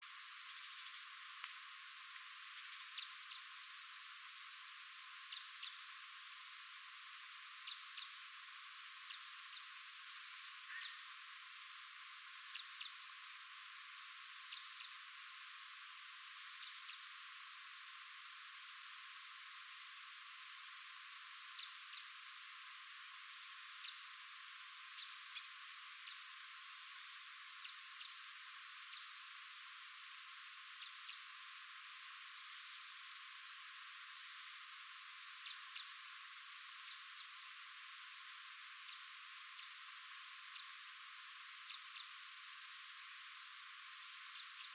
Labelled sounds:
Red Crossbill (Loxia curvirostra)
- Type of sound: flight call
- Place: Urzhumka, Zvenigovsky District, Mari El Republic, Russian Federation
- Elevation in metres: 60
- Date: 2014-03-30 08:00